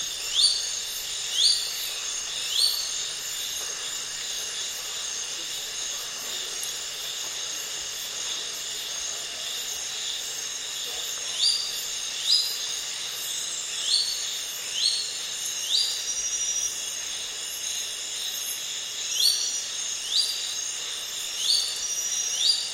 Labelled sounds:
Variable Goshawk (Accipiter hiogaster)
- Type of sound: call
- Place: Weda, Central Halmahera, North Maluku, Indonesia
- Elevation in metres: 200
- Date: 2013-09-16 18:30